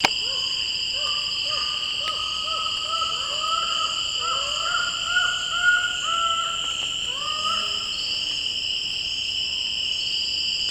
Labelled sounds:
Slaty-backed Forest Falcon (Micrastur mirandollei)
- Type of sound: duet
- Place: Paragominas, Pará, Brazil
- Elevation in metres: 90
- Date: 2020-02-19 10:30